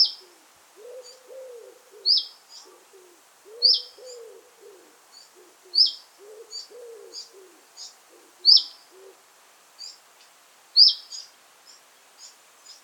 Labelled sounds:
Common Chiffchaff (Phylloscopus collybita)
- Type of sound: call